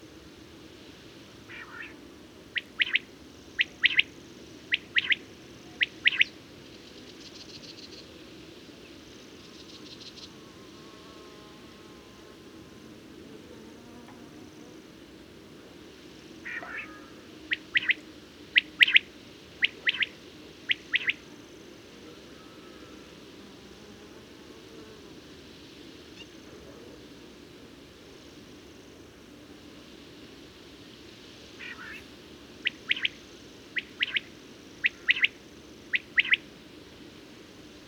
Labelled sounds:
Common Quail (Coturnix coturnix)
- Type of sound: song
- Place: Rikavas pagasts, Latvia
- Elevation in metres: 90
- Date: 2007-05-28 23:05